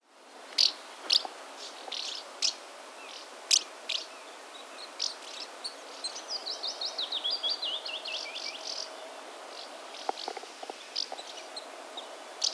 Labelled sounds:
Common House Martin (Delichon urbicum)
- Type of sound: flight call, song
- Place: Putikko, Punkaharju, Southern Savonia, Finland
- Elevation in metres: 80
- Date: 2017-06-15 10:45